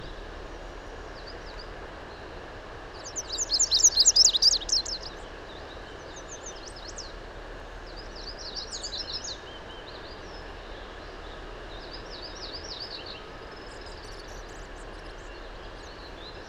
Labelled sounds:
MacGillivray's Warbler (Geothlypis tolmiei)
- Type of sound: song
- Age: adult
- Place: Lamoille Canyon, Ruby Mountains, Elko County, Nevada, United States
- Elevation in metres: 2200
- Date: 2021-06-18 09:30
- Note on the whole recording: Recording was normalized. Aspen and mountain mahogany woodland that had been burned and now has dense aspen regrowth and dead mahogany